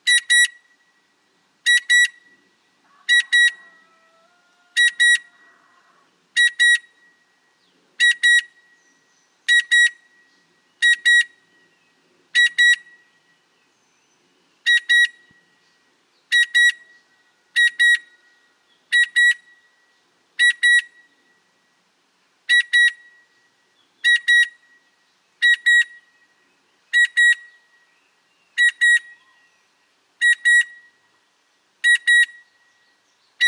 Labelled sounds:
Chestnut-winged Cuckoo (Clamator coromandus)